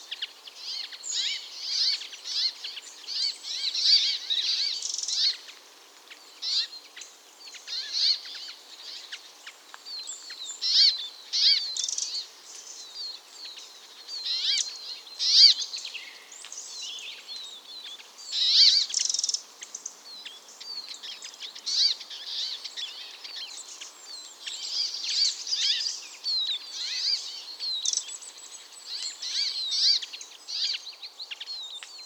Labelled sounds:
Brambling (Fringilla montifringilla)
- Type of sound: alarm call, call, flight call, short calls
- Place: Gambaiseuil, Yvelines, Île-de-France, France
- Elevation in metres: 150
- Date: 2021-10-10 08:30